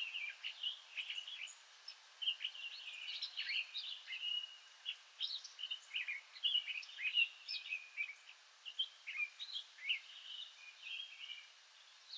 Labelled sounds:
Townsend's Solitaire (Myadestes townsendi)